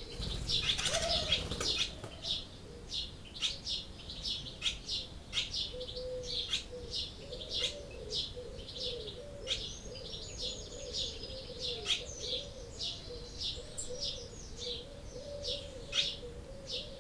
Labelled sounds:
Barn Swallow (Hirundo rustica)
- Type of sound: call